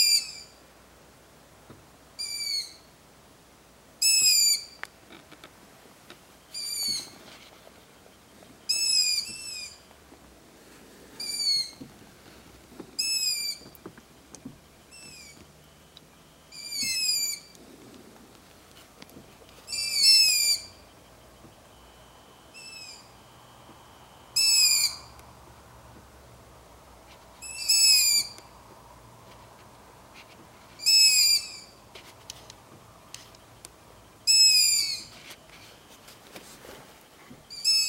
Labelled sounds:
Long-eared Owl (Asio otus)
- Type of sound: begging call